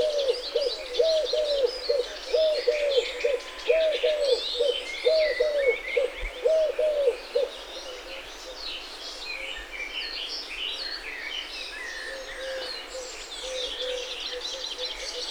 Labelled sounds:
Eurasian Collared Dove (Streptopelia decaocto)
- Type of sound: song